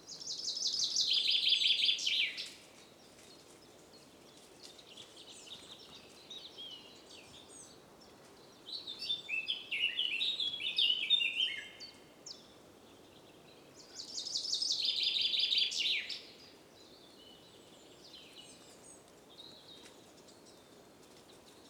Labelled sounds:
Common Chaffinch (Fringilla coelebs)
- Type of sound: song